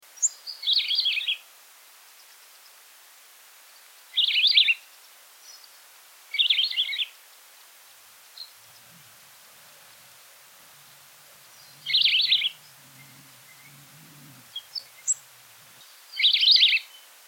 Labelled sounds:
White-throated Canary (Crithagra albogularis)
- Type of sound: song
- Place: Karoopoort, R355, Western Cape, South Africa
- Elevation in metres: 750
- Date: 2018-12-15 06:16